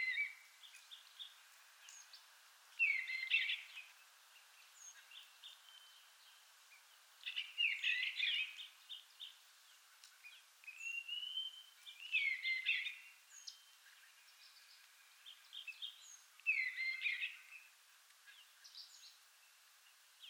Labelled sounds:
Eastern Bluebird (Sialia sialis)
- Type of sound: song